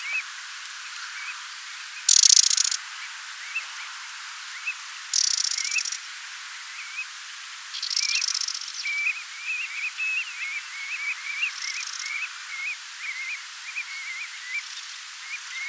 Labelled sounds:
Spectacled Warbler (Curruca conspicillata)
- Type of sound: call
- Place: Saintes-Maries-de-la-Mer, Bouches-du-Rhône, Provence-Alpes-Côte d'Azur, France
- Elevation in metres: 0
- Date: 2017-05-26 20:00